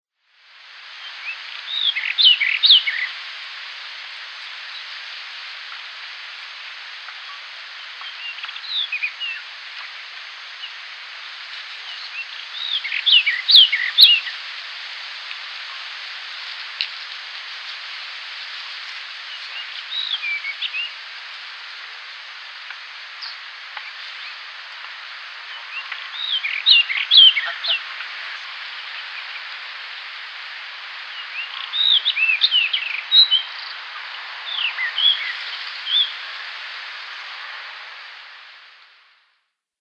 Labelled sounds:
Little Rock Thrush (Monticola rufocinereus)
- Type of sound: song
- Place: Elgeyo Escarpment, Kenya
- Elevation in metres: 1700
- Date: 2012-03-01 8:30